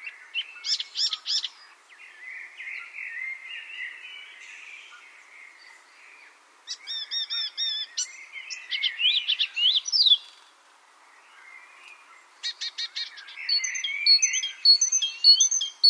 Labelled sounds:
Icterine Warbler (Hippolais icterina)
- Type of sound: song